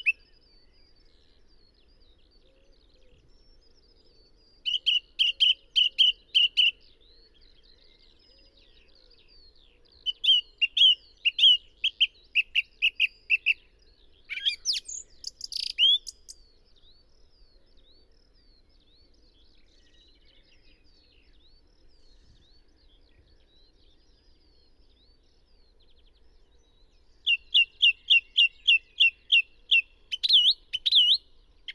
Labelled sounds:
Song Thrush (Turdus philomelos)
- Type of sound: song